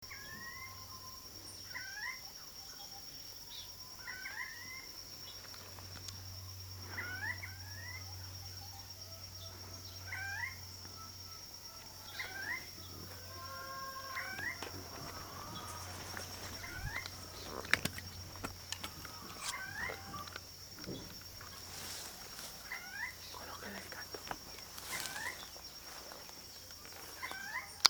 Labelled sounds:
Ruddy Foliage-gleaner (Clibanornis rubiginosus)
- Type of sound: song
- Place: Líbano, Tolima, Colombia
- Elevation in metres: 1200
- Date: 2017-06-03 00:30